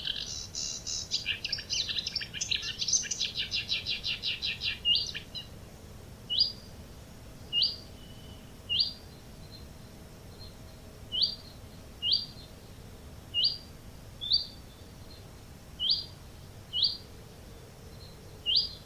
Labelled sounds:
Marsh Warbler (Acrocephalus palustris)
- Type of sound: song